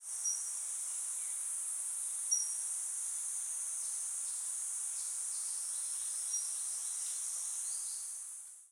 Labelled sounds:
Pale-legged Leaf Warbler (Phylloscopus tenellipes)
- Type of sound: call
- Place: Kala Pathar, Andaman and Nicobar Islands, India
- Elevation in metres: 80
- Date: 2022-12-16 12:30